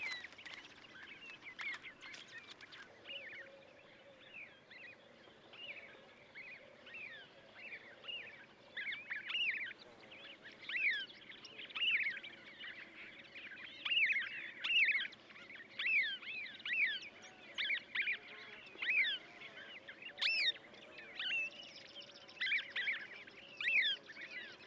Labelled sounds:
Grey Hypocolius (Hypocolius ampelinus)
- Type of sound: call